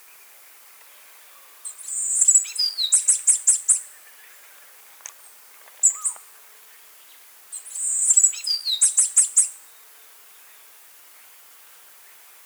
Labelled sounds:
Slate-colored Seedeater (Sporophila schistacea)
- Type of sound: song